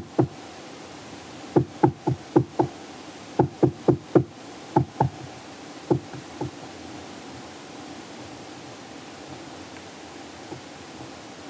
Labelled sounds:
Black Woodpecker (Dryocopus martius)
- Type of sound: drumming